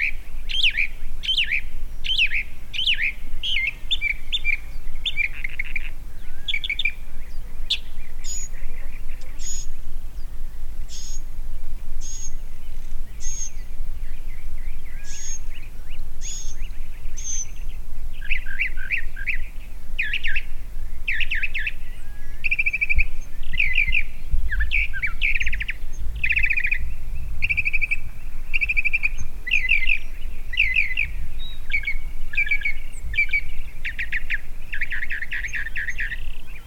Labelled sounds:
Northern Mockingbird (Mimus polyglottos)
- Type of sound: song